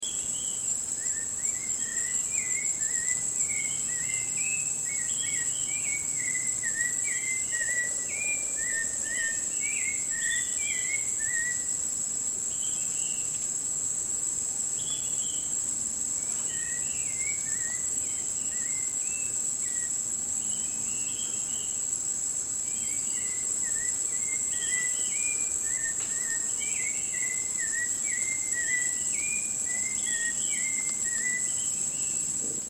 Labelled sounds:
Cocoa Thrush (Turdus fumigatus)
- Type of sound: song
- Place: Vila Arara, Amazonas, Brazil
- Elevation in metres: 30
- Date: 2005-09-27 17:35